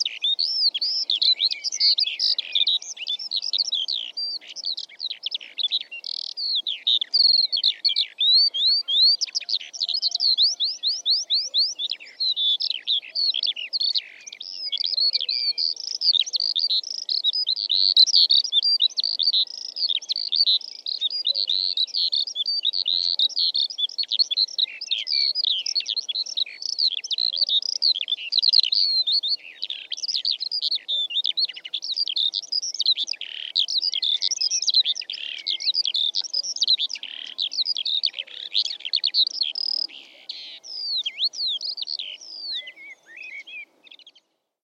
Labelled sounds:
Eurasian Skylark (Alauda arvensis)
- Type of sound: song